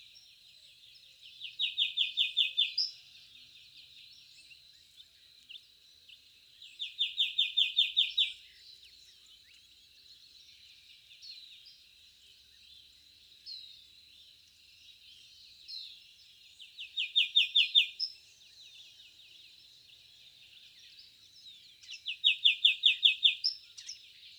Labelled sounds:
Golden Vireo (Vireo hypochryseus)
- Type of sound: song